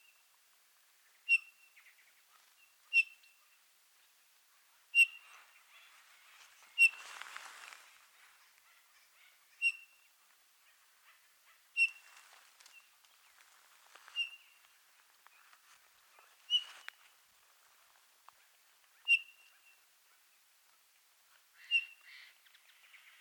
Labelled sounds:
Townsend's Solitaire (Myadestes townsendi)